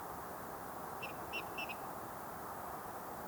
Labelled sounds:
Water Rail (Rallus aquaticus)
- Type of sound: nocturnal flight call
- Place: Amersfoort, Amersfoort, Utrecht, Netherlands
- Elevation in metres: 30
- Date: 2022-03-18 22:44
- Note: on nocmig recording from rooftop